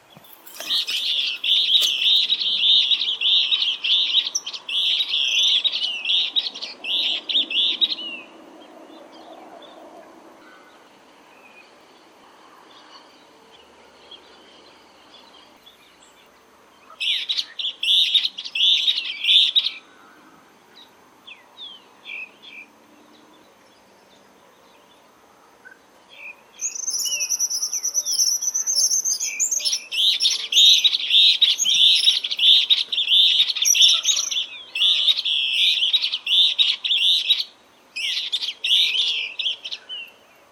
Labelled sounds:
Yellow-bellied Elaenia (Elaenia flavogaster)
- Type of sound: song
- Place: Cristianópolis, Fazenda Marco Polo - Goiás, Brazil
- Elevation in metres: 800
- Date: 2022-07-09 6:51